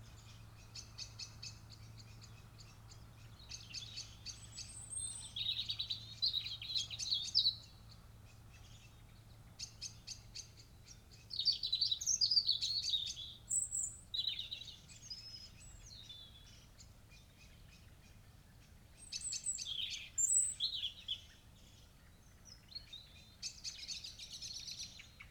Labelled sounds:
European Robin (Erithacus rubecula)
- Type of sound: song